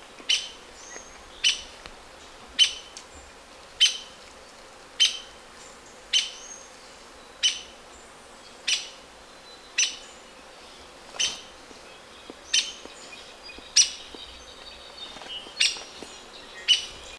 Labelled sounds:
Hairy Woodpecker (Leuconotopicus villosus)
- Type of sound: call